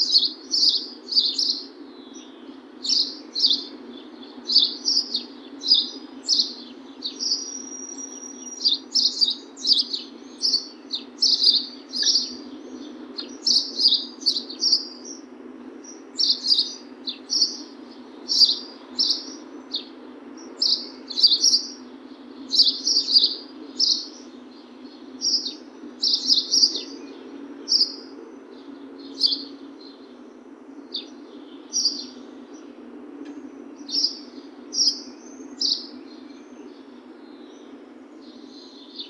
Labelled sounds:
House Sparrow (Passer domesticus)